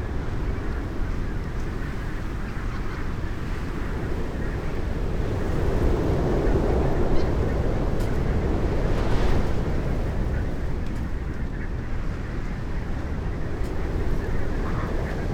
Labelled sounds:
Barnacle Goose (Branta leucopsis)